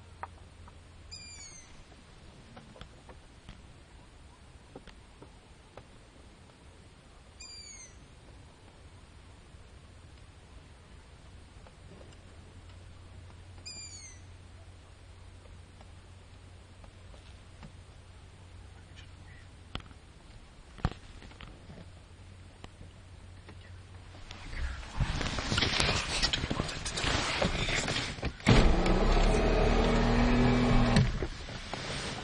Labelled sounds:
Long-eared Owl (Asio otus)
- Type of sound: begging call